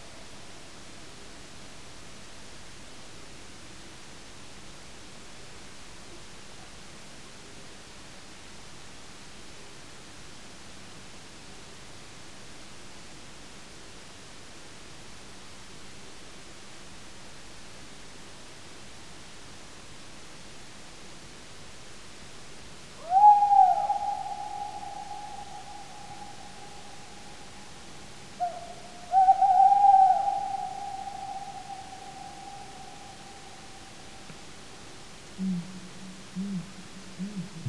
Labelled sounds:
Eurasian Bittern (Botaurus stellaris)